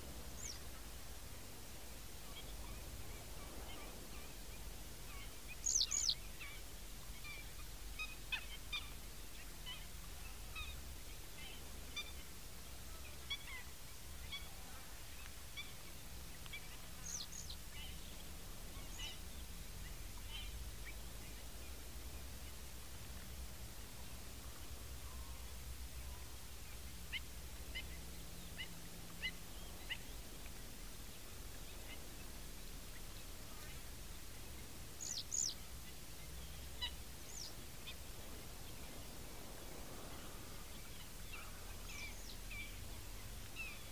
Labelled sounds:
Western Yellow Wagtail (Motacilla flava)
- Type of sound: song